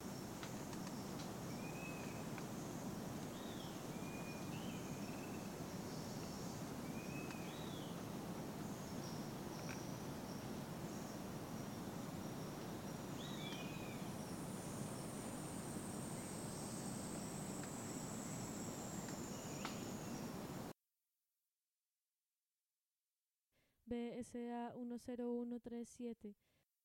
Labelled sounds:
Dusky-capped Flycatcher (Myiarchus tuberculifer)
- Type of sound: song
- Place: Alto río Yurayaco, La Esmeralda, San José de la Fragua, Caquetá, Colombia
- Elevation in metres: 1000
- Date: 2000-09-03